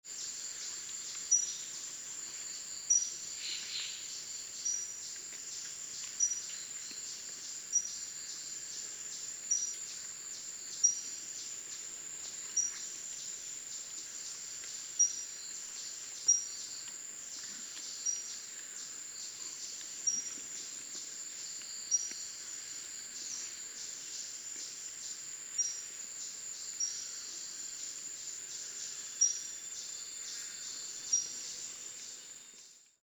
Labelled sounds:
Pale-legged Leaf Warbler (Phylloscopus tenellipes)
- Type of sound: call
- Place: Prey Veng, Preah Vihear, Cambodia
- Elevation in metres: 90
- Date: 2012-12-26 17:26